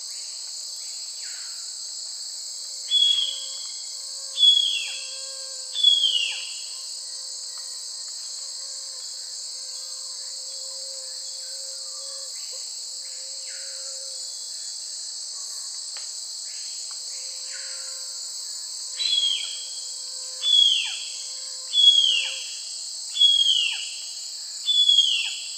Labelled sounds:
Harpy Eagle (Harpia harpyja)
- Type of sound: begging call